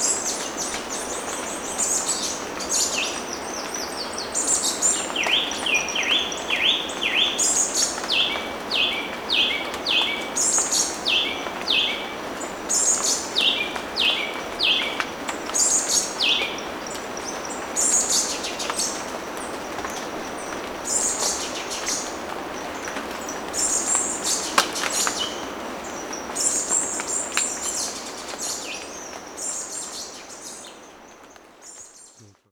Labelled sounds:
Ochre-breasted Tanager (Chlorothraupis stolzmanni)
- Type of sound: song